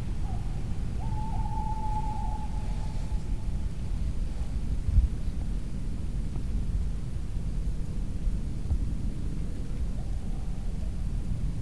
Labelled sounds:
Tawny Owl (Strix aluco)
- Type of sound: song